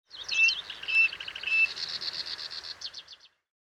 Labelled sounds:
Brown-cheeked Rail (Rallus indicus)
- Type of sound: call
- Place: Lake Furen area, Hokkaido, Japan
- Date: 2015-06-03 12:00
- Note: Incomplete call